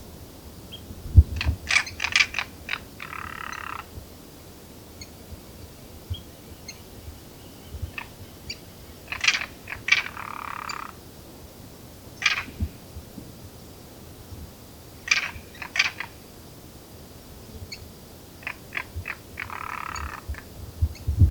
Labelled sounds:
Crested Caracara (Caracara plancus)
- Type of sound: call
- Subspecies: plancus
- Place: Águas de Santa Bárbara, Águas de Santa Bárbara, São Paulo, Brazil
- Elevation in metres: 550
- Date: 2018-06-13 10:30